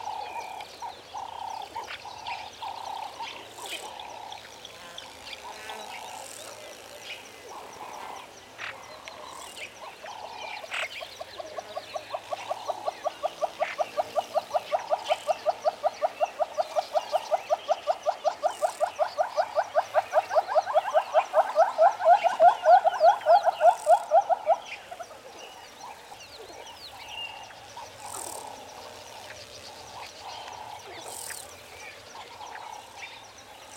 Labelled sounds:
Southern Yellow-billed Hornbill (Tockus leucomelas)
- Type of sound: duet